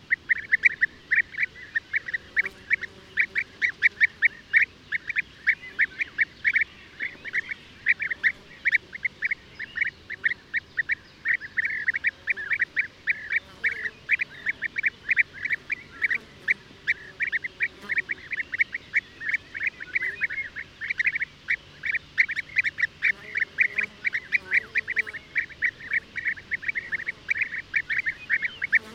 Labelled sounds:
European Bee-eater (Merops apiaster)
- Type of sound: song